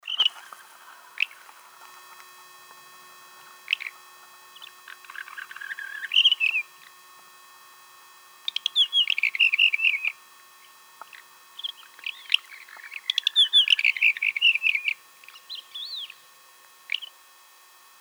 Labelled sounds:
Red-rumped Wheatear (Oenanthe moesta)
- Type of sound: song
- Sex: female
- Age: adult
- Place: N10 to Izoumgane, Tinghir Province, Drâa-Tafilalet, Morocco
- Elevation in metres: 1600
- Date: 2022-12-06 10:17